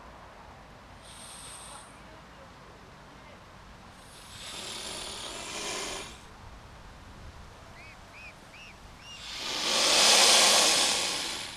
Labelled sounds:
Mute Swan (Cygnus olor)